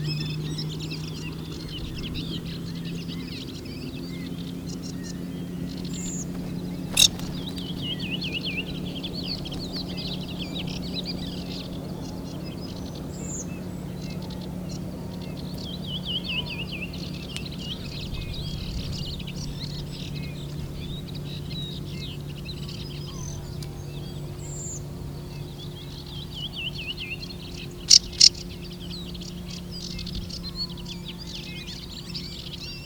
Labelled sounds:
Sedge Warbler (Acrocephalus schoenobaenus)